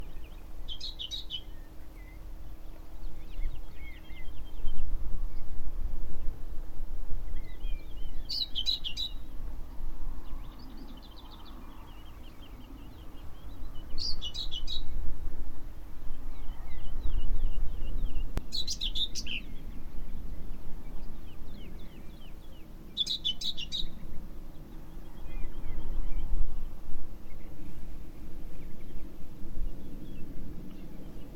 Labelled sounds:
Common Whitethroat (Curruca communis)
- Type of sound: song
- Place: Altmarkkreis Salzwedel (near Klötze), Sachsen-Anhalt, Germany
- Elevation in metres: 60
- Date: 2021-05-03 06:22
- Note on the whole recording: Olympus LS-P2 - recording not modified. In dense bushrow